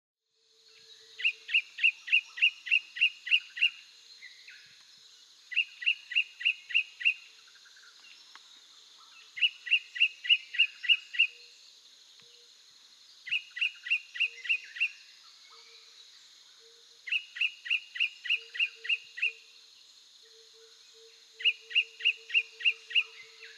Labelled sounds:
Long-billed Forest Warbler (Artisornis moreaui)
- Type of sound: song
- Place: East Usambara forest and tea plantation area, Tanga, Tanzania
- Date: 2019-11-04 06:30